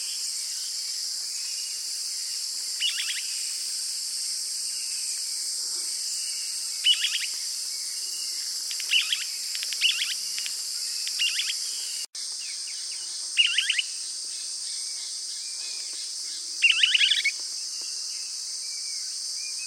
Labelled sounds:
Yellow-throated Flycatcher (Conopias parvus)
- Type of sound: song